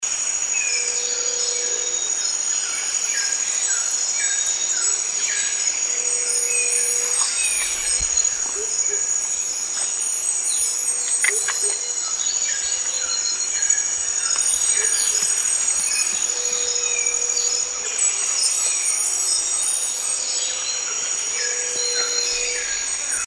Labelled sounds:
Grey-chested Dove (Leptotila cassinii)
- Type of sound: song
- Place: Bosque del Rio Tigre Lodge, Osa Peninsula, Costa Rica
- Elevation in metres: 130
- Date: 2014-01-21 07:00